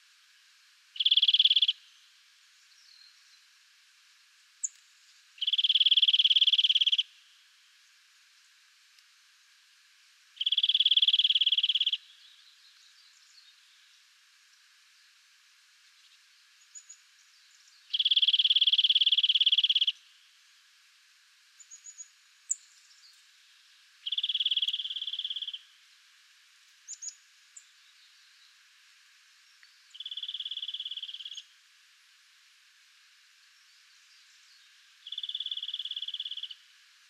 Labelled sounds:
Bridled Titmouse (Baeolophus wollweberi)